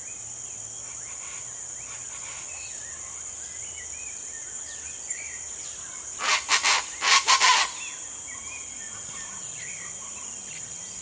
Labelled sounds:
Plain Chachalaca (Ortalis vetula)
- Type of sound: call